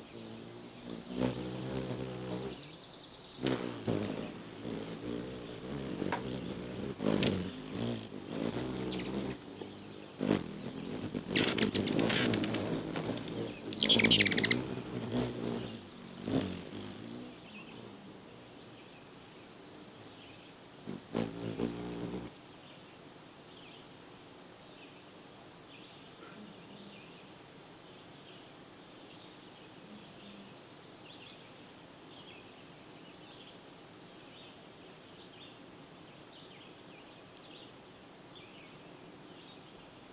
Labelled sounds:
Ruby-throated Hummingbird (Archilochus colubris)